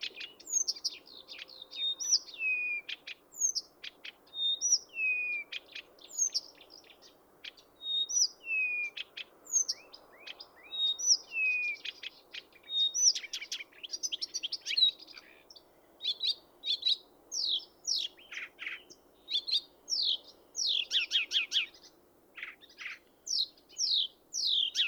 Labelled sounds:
Blyth's Reed Warbler (Acrocephalus dumetorum)
- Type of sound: song